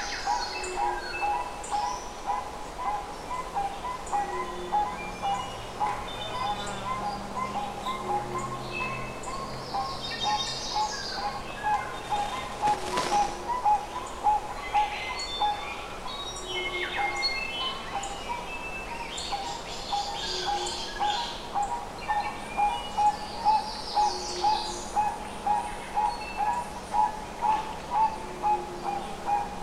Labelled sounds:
Crested Guan (Penelope purpurascens)
- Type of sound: call